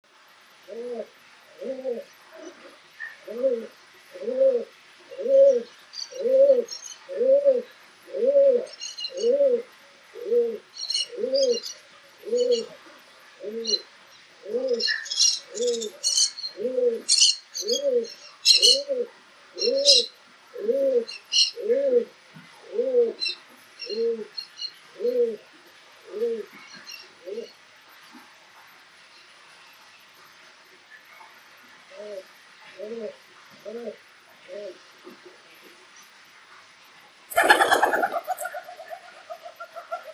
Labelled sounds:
Rock Dove (Columba livia)
- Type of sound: song
- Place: Reserva do Setor Sítio de Recreio Caraíbas-Goiânia, Goiás, Brazil
- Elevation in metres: 750
- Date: 2018-12-11 17:18